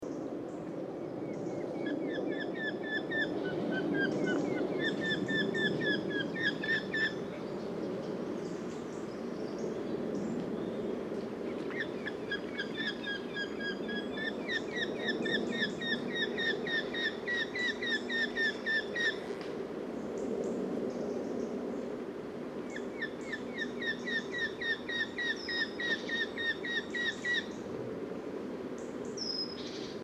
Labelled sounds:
Eurasian Hobby (Falco subbuteo)
- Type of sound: call
- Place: England, United Kingdom
- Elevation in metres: 0
- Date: 2016-08-14 12:00